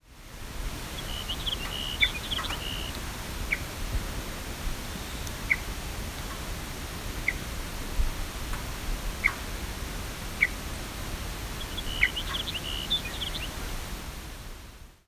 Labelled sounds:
Sagebrush Sparrow (Artemisiospiza nevadensis)
- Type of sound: song
- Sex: male
- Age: adult
- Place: CR 10, Moffat County, Colorado, United States
- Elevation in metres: 2000
- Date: 2021-06-20 6:00
- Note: natural vocalization from prairie with some Greasewood